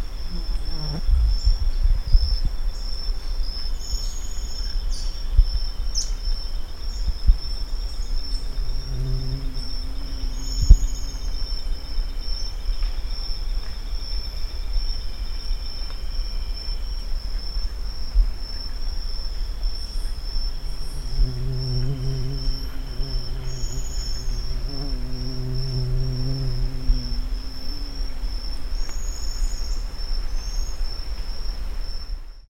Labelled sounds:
Moustached Puffbird (Malacoptila mystacalis)
- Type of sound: song?